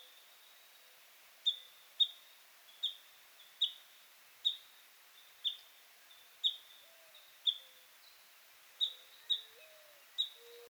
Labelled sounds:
Abert's Towhee (Melozone aberti)
- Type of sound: call